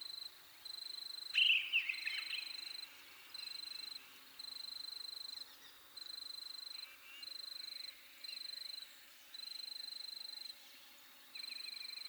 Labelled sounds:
Eastern Bluebird (Sialia sialis)